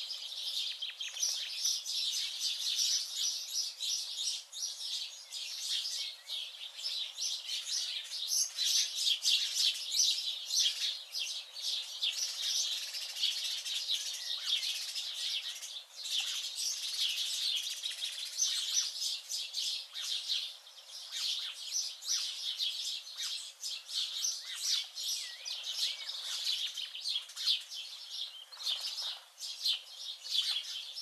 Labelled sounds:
House Sparrow (Passer domesticus)